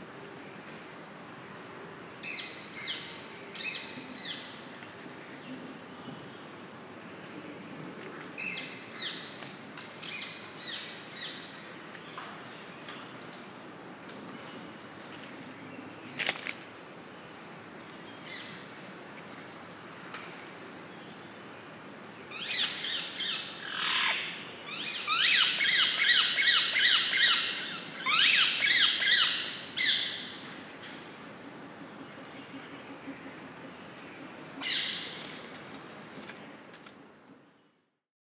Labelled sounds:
Rose-ringed Parakeet (Psittacula krameri)
- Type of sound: call